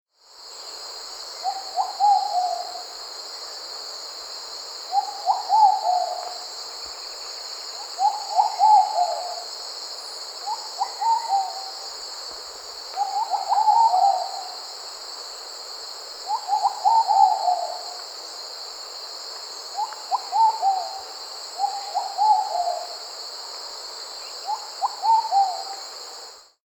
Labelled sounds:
Ruddy Pigeon (Patagioenas subvinacea)